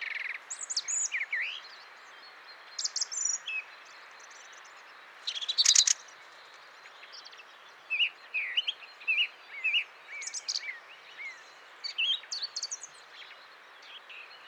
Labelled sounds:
Mistle Thrush (Turdus viscivorus)